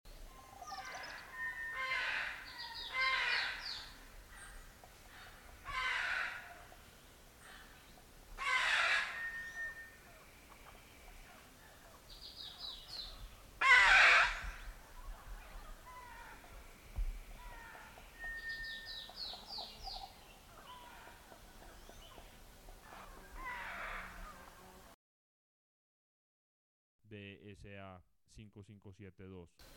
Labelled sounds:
Red-throated Caracara (Ibycter americanus)
- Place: PNN Chiribiquete, cunaré- Amú, Colombia
- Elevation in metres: 350
- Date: 2001-01-02